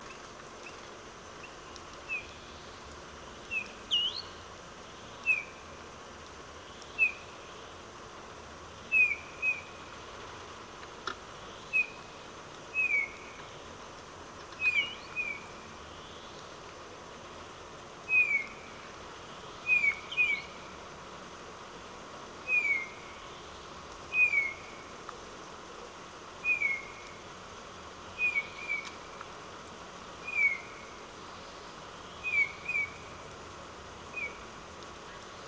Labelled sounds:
Eurasian Bullfinch (Pyrrhula pyrrhula)
- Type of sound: subsong
- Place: Straumsbukta SNI, Norway
- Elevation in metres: 25
- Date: 2012-03-30 17:00